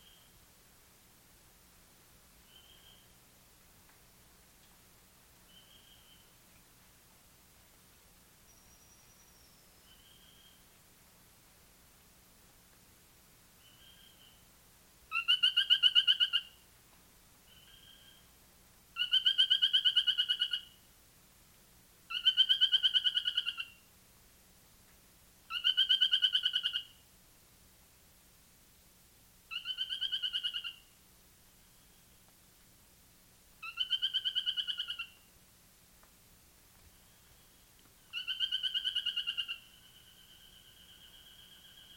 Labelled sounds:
Narino Tapaculo (Scytalopus vicinior)
- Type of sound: song